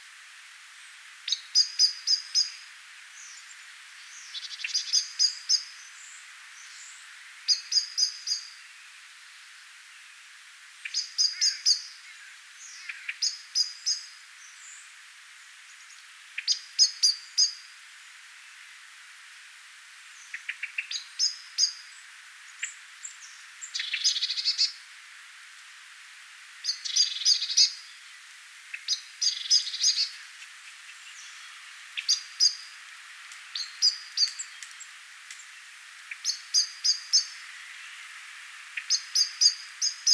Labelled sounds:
Common Blackbird (Turdus merula)